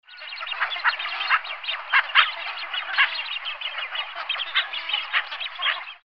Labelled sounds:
Ruddy-headed Goose (Chloephaga rubidiceps)
- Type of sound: song
- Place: San Cayetano, Buenos Aires, Argentina
- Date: 2006-07-20